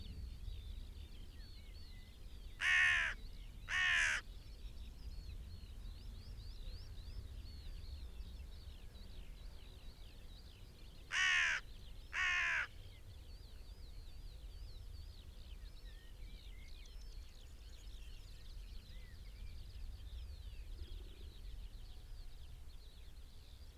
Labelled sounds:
Carrion Crow (Corvus corone)
- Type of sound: call
- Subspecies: corone
- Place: Ryedale District (near West Lutton), North Yorkshire, England, United Kingdom
- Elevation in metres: 110
- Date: 2021-06-24 06:23